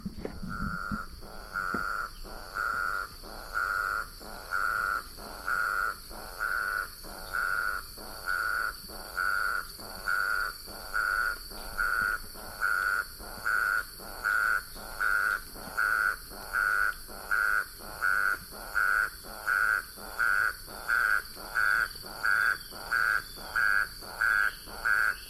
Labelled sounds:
White-striped Forest Rail (Rallicula leucospila)
- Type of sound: call
- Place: Syoubri, Arfak Mountains, Indonesia
- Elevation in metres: 1600
- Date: 2017-09-16 15:30